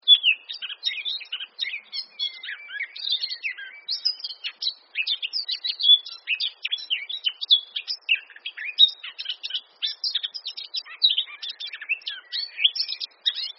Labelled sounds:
Eurasian Blackcap (Sylvia atricapilla)
- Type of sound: song
- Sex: male
- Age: adult
- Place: Paslières, Puy-de-Dôme, Auvergne-Rhône-Alpes, France
- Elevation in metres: 400
- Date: 2020-05-20 17:00
- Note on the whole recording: Bird singing excitedly from inside a shrub, recorded mi-phrase. Equipment: Sennheiser ME67/K6 + Olympus LS-12 Distance: <3m Edits: -6dB HPF at 1000Hz